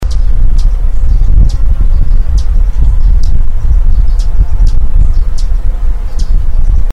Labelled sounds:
Steely-vented Hummingbird (Saucerottia saucerottei)
- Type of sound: song
- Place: San Bernardo (Cundinamarca), Colombia
- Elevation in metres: 2500
- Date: 2008-08-03 06:11